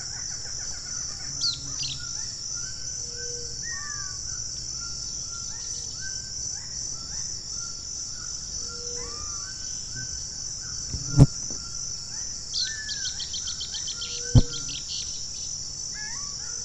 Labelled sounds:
Social Flycatcher (Myiozetetes similis)
- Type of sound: song
- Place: Isla Boca Orton, Pando/Beni, BO, Bolivia
- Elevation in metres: 150
- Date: 2005-11-13 07:44
- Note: track T420. Habitat: Tessaria. Weather: Slightly overcast dawn. Perch height: 10m. Distance to observer: 15m. Id-ed by: Voice; not seen. Sex of main vocalizer: ?. Number vocalizing: 1